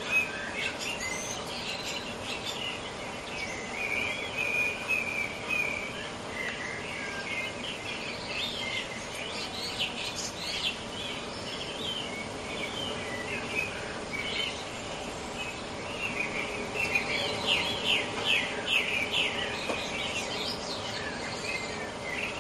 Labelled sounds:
Song Thrush (Turdus philomelos)
- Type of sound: song